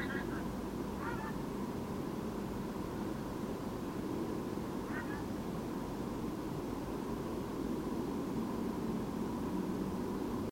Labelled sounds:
Pink-footed Goose (Anser brachyrhynchus)
- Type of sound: nocturnal flight call